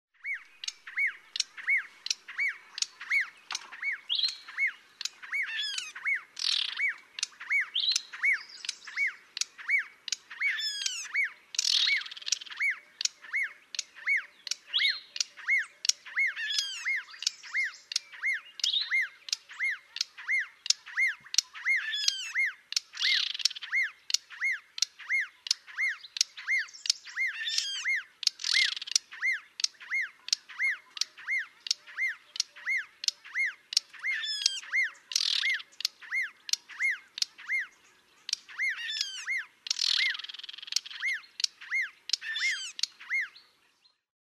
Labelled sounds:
Black-backed Puffback (Dryoscopus cubla)
- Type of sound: song
- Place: Mkhuze Game Reserve, Kwazulu-Natal, South Africa
- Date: 2014-11-05 07:00